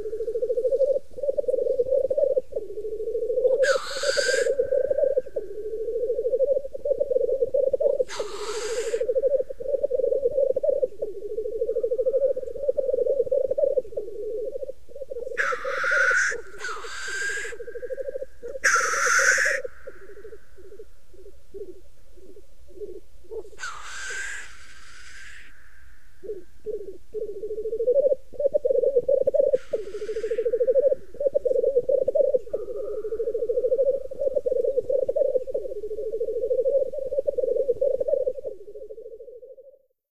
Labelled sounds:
Black Grouse (Lyrurus tetrix)
- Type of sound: song